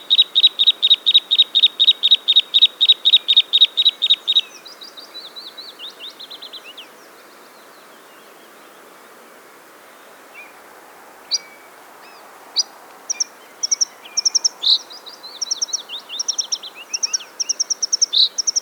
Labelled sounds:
Bluethroat (Luscinia svecica)
- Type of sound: song